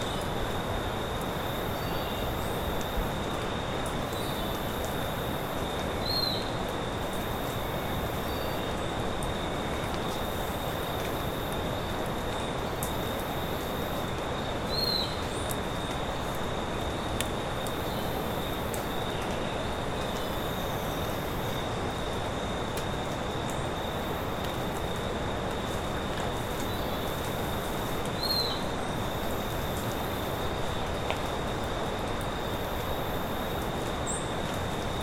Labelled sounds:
Hooded Antpitta (Grallaricula cucullata)
- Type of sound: song